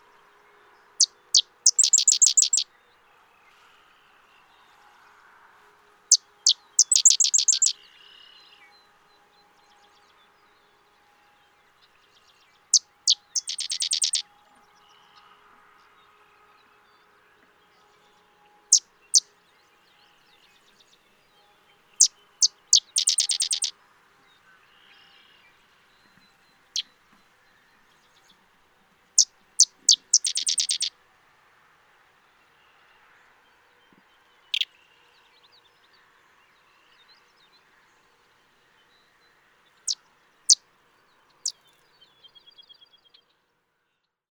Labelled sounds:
Sedge Wren (Cistothorus stellaris)